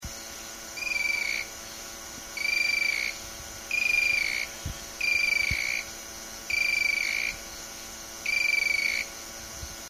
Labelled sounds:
White-bellied Pygmy Tyrant (Myiornis albiventris)
- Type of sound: song
- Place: Villa Rica area, Pasco (Hacienda Carmen), Peru
- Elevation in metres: 1360
- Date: 2008-05-03 13:40